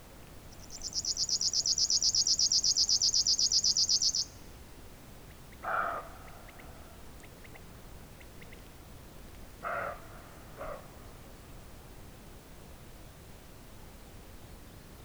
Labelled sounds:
River Warbler (Locustella fluviatilis)
- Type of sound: song
- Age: adult
- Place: Kosd, Vác District, Pest County, Hungary
- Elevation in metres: 160
- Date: 2014-06-23 04:20
- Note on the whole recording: Not modified. At dawn, shrubby pasture